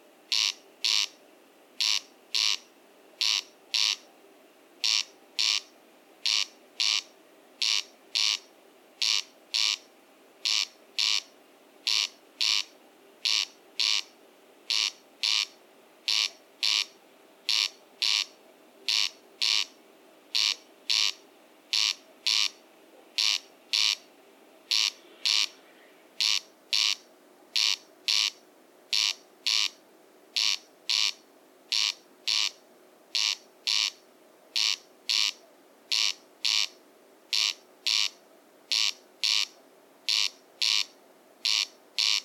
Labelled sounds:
Corn Crake (Crex crex)
- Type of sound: song